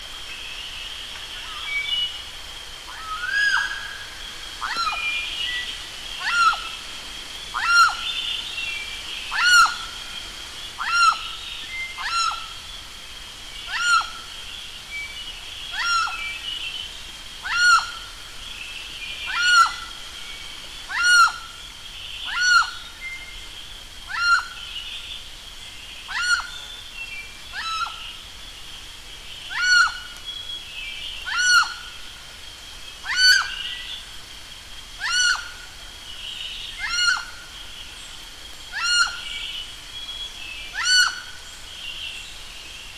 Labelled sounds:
Band-tailed Guan (Penelope argyrotis)
- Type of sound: call
- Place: Finca Monteverde at Olinda II, Merida, Venezuela
- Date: 2000-07-26 06:00
- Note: ID certainty 100%. (Archiv. tape 112 side B track 2 seq. A)